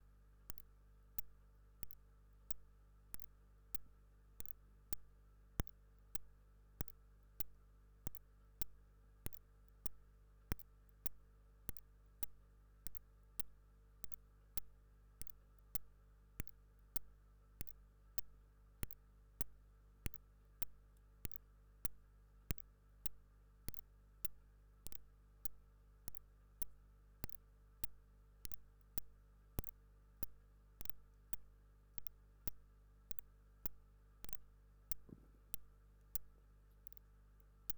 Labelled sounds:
Brunner's Plump Bush-cricket (Isophya brunneri)
- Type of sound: calling song
- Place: Crimea, Chetyrdag, Ukraine
- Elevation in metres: 1250
- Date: 2010-07-26 23:30